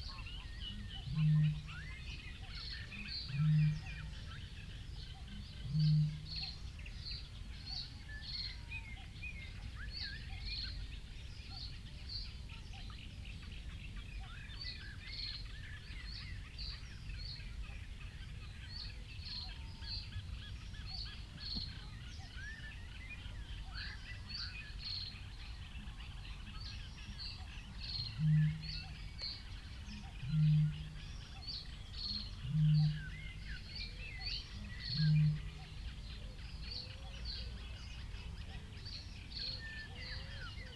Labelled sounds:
Eurasian Bittern (Botaurus stellaris)
- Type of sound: song